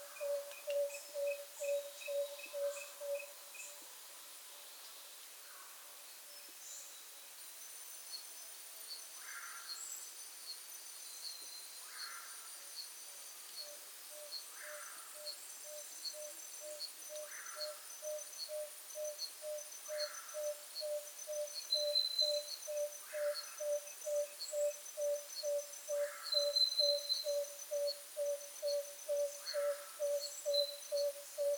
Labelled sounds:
Tawny-bellied Screech Owl (Megascops watsonii)
- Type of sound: song